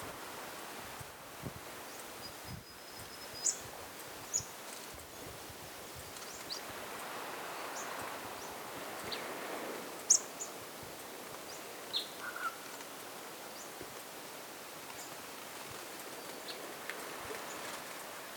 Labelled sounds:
Noisy Scrubbird (Atrichornis clamosus)